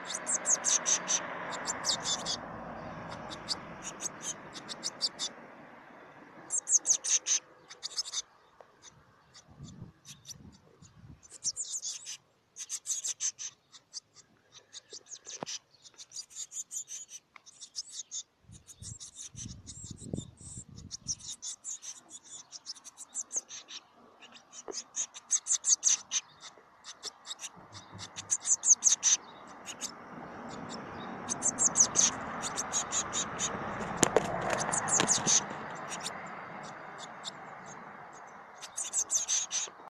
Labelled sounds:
Eurasian Blue Tit (Cyanistes caeruleus)
- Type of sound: young in the nest